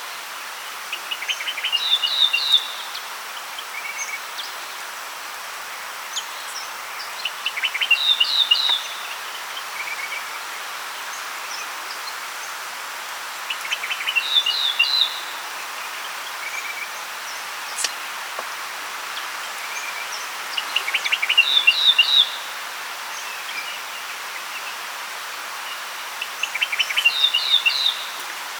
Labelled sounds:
African Yellow Warbler (Iduna natalensis)
- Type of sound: call